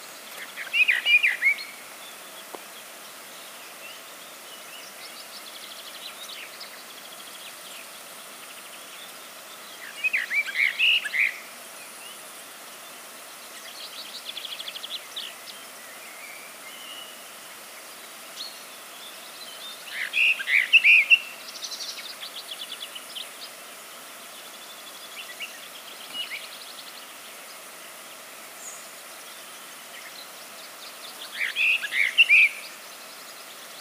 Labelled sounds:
Western Orphean Warbler (Curruca hortensis)
- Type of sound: song
- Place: Hoya de Huesca/Plana de Uesca (near Triste), Huesca, Aragón, Spain
- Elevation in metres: 550
- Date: 2020-06-23 22:00